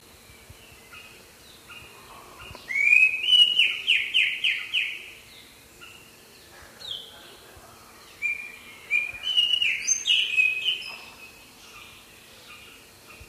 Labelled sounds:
Orange-sided Thrush (Geokichla peronii)
- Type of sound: song
- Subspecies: audacis
- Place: Wulur, Damar Island, Southwest Maluku, Indonesia
- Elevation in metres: 200
- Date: 2001-08-18 08:00